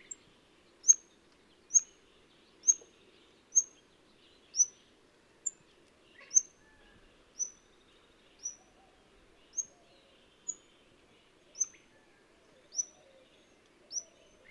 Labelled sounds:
Blue-throated Mountaingem (Lampornis clemenciae)